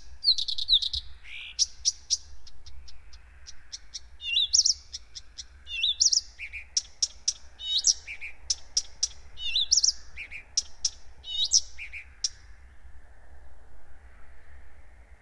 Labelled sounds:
Blyth's Reed Warbler (Acrocephalus dumetorum)